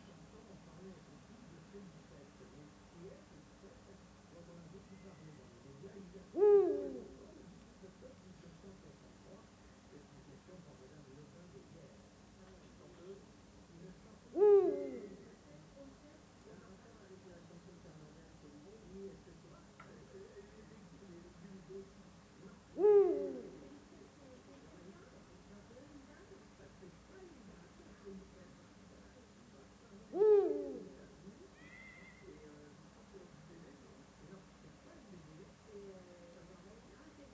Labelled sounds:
Eurasian Eagle-Owl (Bubo bubo)
- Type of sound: song